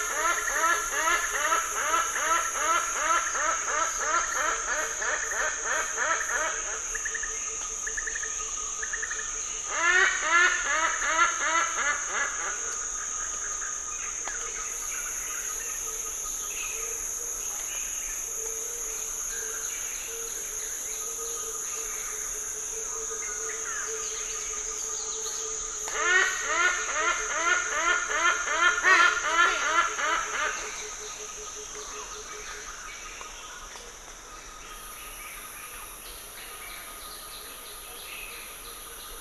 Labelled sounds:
Black-and-white-casqued Hornbill (Bycanistes subcylindricus)
- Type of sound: call